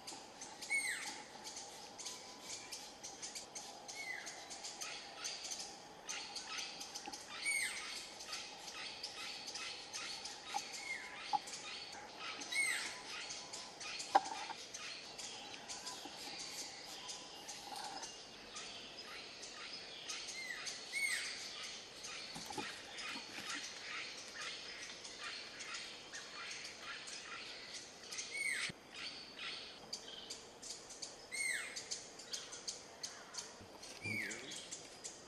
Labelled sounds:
Buff-throated Woodcreeper (Xiphorhynchus guttatus)
- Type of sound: call